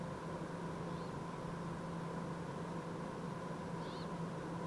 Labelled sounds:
Brambling (Fringilla montifringilla)
- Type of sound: flight call
- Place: Arrondissement de Lyon (near Champagne-au-Mont-d'Or), Rhône, Auvergne-Rhône-Alpes, France
- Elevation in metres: 280
- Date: 2023-12-07 08:00